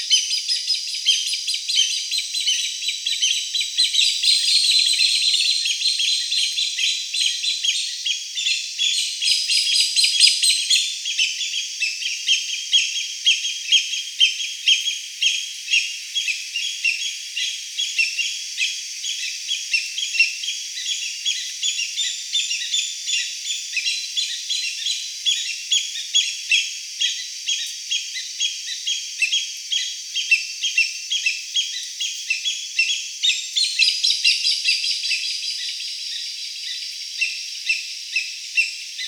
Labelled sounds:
Crowned Hornbill (Lophoceros alboterminatus)
- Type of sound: call